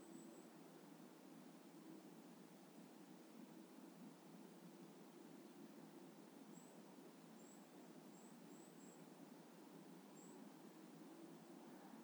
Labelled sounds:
Goldcrest (Regulus regulus)
- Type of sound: call